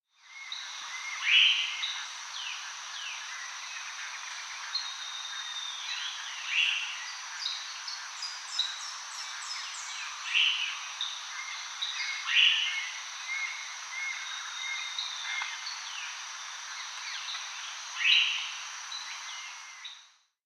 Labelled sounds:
Ash-throated Gnateater (Conopophaga peruviana)
- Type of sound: song
- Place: Pantiacolla Lodge, Madre de Dios, Peru
- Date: 2009-07-27 11:00
- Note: ID certainty 80%. (Archiv. tape 545 side A track 77 seq. A)